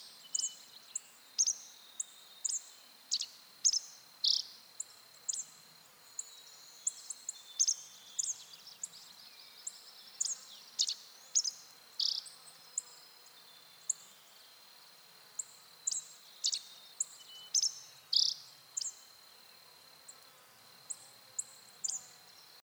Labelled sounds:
Botteri's Sparrow (Peucaea botterii)
- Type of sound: song